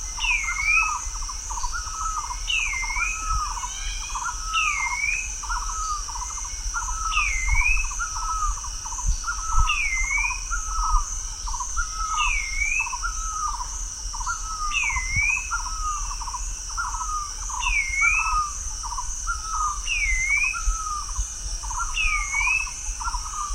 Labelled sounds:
Streaked Wren-Babbler (Gypsophila brevicaudata)